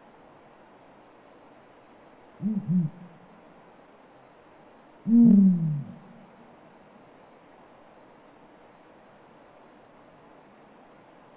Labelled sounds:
Blakiston's Fish Owl (Bubo blakistoni)
- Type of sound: duet